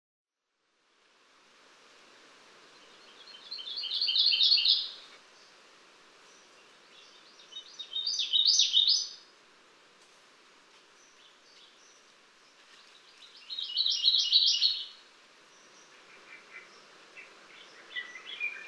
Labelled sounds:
Laura's Woodland Warbler (Phylloscopus laurae)
- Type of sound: song